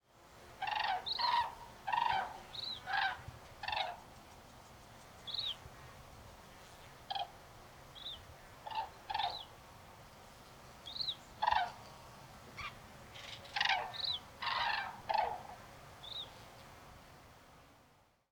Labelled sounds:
Common Crane (Grus grus)
- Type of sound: flight call, flight call adult and juvenile
- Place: Chassey, Côte-d'Or, Bourgogne-Franche-Comté, France
- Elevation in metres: 340
- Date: 2021-10-10 11:30